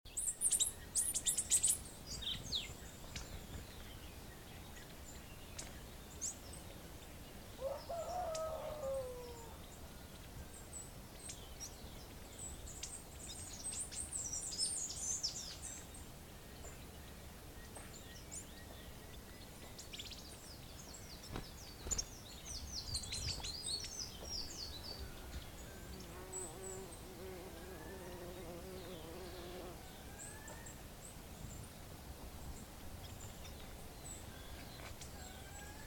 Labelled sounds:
Lacrimose Mountain Tanager (Anisognathus lacrymosus)
- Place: La Cristalina, Colombia
- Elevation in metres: 3100
- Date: 2002-02-23